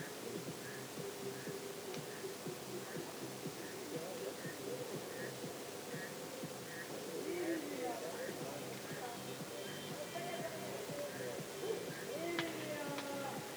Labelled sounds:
Mallard (Anas platyrhynchos)
- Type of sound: nocturnal flight call